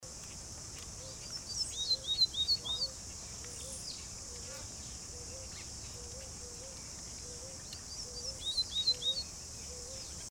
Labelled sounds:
Morelet's Seedeater (Sporophila morelleti)
- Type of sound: song
- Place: Las Lajas Beach, Chiriqui, Panama
- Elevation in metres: 5
- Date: 2011-06-25